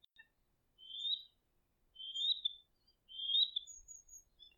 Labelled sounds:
Black-necked Grebe (Podiceps nigricollis)
- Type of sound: call
- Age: adult
- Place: Comines-Warneton, Ploegsteert, RNOP, Hainaut, Wallonie, Belgium
- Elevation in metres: 10
- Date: 2020-05-28 10:00
- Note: Enregistré avec Eivotor et modifié avec Audacity